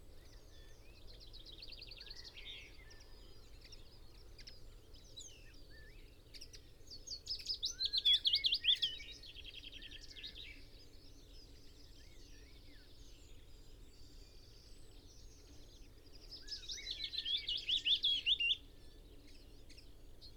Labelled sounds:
Willow Warbler (Phylloscopus trochilus)
- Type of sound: song